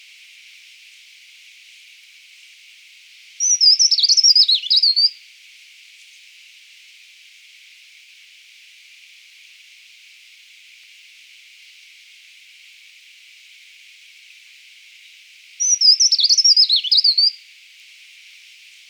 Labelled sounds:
Scaly-breasted Cupwing (Pnoepyga albiventer)
- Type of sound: song
- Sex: male
- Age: adult
- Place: Dirang, India
- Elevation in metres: 1700
- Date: 2024-02-17 06:30
- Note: two strophes of song